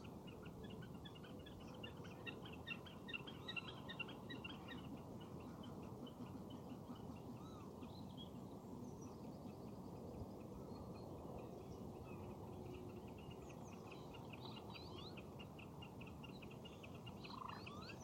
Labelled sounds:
Common Snipe (Gallinago gallinago)
- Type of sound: call